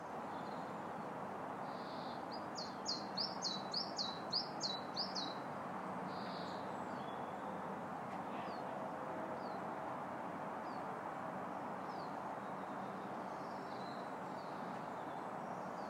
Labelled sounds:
Common Chiffchaff (Phylloscopus collybita)
- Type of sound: song
- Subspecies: unknown
- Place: Great Britain (near Oxford), Oxfordshire, England, United Kingdom
- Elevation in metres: 70
- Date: 2021-03-23 8:08